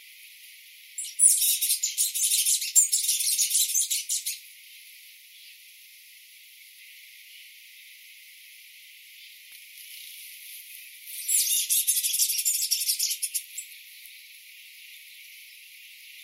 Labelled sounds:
Black-capped Warbling Finch (Microspingus melanoleucus)
- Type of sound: call, song
- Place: Villa Carlos Paz, Punilla, Córdoba, Argentina
- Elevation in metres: 700
- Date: 2023-08-07 10:00